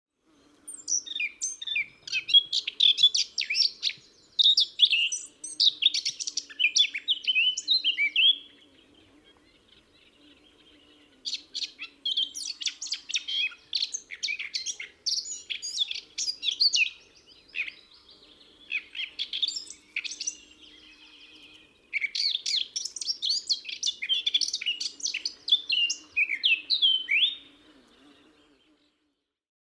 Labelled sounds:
Eurasian Blackcap (Sylvia atricapilla)
- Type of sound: imitation, song
- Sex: male
- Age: adult
- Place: Stange, Hedmark, Norway
- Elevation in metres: 150
- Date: 2020-05-07 15:28
- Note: Short imitation of an Acrocephalus schoenobaenus